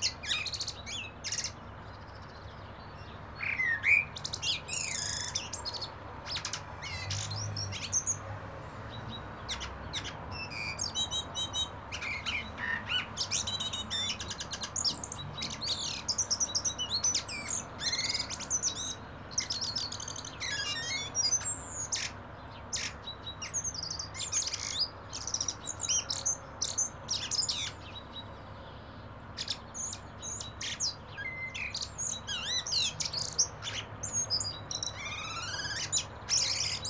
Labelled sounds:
Common Blackbird (Turdus merula)
- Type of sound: song